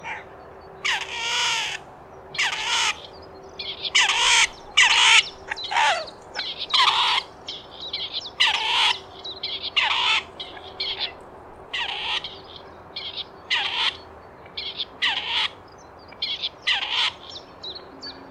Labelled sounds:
Grey Partridge (Perdix perdix)
- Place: Aarschot, Vlaams-Brabant, Vlaanderen, Belgium
- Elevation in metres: 50
- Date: 2021-04-01 09:00